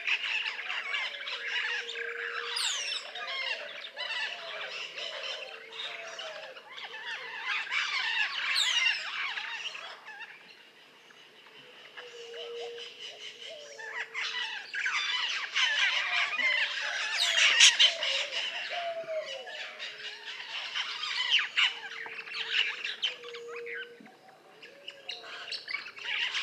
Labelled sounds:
White-fronted Amazon (Amazona albifrons)
- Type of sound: call